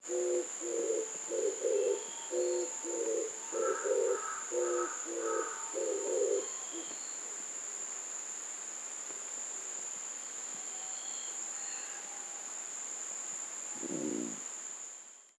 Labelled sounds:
Oriental Turtle Dove (Streptopelia orientalis)
- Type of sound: song
- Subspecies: stimpsoni
- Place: Kinsakubaru, Amami-Oshima, Kagoshima Prefecture, Japan
- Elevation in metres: 320
- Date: 2014-08-30 09:00